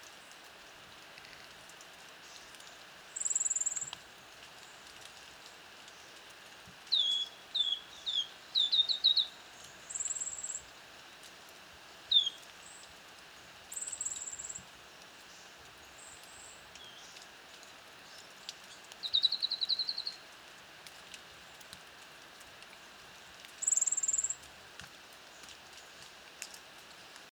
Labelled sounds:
Scrubtit (Acanthornis magna)
- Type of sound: call